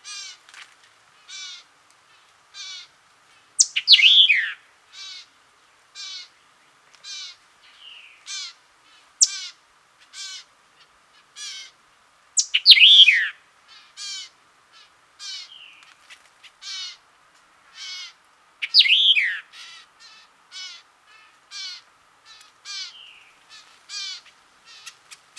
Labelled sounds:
White-eyed Vireo (Vireo griseus)